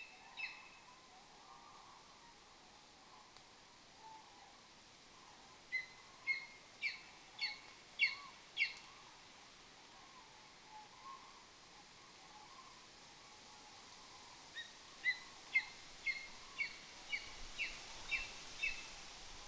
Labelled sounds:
Greater Spotted Eagle (Clanga clanga)